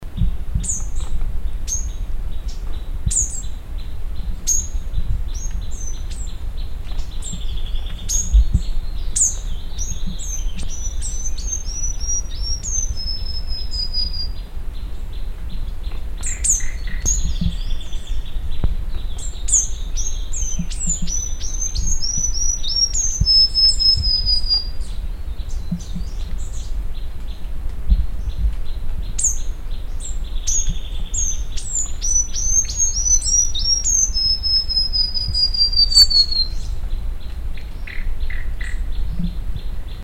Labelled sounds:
White-rimmed Warbler (Myiothlypis leucoblephara)
- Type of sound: call, song
- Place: Serra do Mar State Park. Curucutú, Brazil
- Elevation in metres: 800
- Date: 2010-10-12 07:00